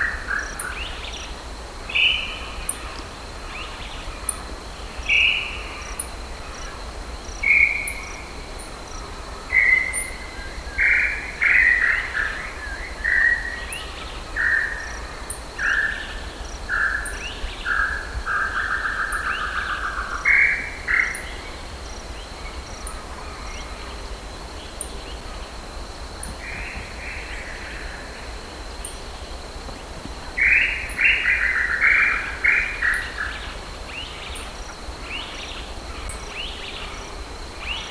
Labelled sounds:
Tataupa Tinamou (Crypturellus tataupa)
- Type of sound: song